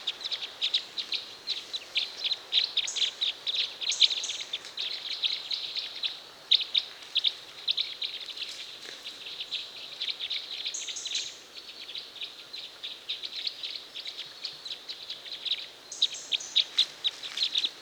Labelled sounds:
Red Crossbill (Loxia curvirostra)
- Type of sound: flight call
- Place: Gambaiseuil, Yvelines, Île-de-France, France
- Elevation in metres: 150
- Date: 2021-10-10 08:30